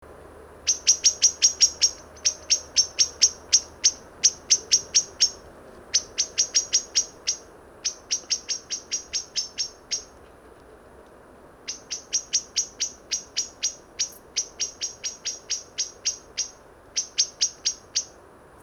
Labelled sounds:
Common Blackbird (Turdus merula)
- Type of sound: alarm call
- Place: Nozières, Cher, Centre, France
- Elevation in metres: 150
- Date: 2013-08-26 18:30